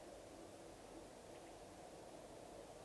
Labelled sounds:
Common Quail (Coturnix coturnix)
- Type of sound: call
- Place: Saja and Nansa valleys (near Puente San Miguel), Cantabria, Cantabria, Spain
- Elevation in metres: 40
- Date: 2020-05-03 02:37